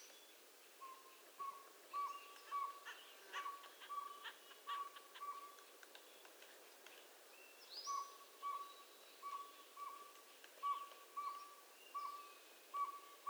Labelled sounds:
Mountain Pygmy Owl (Glaucidium gnoma)
- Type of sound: call